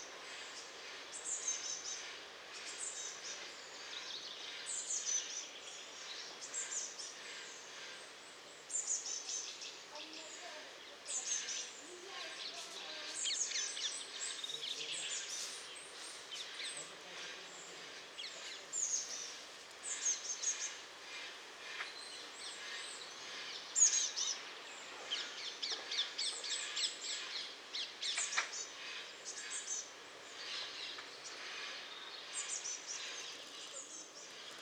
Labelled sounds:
Eurasian Blue Tit (Cyanistes caeruleus)
- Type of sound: begging call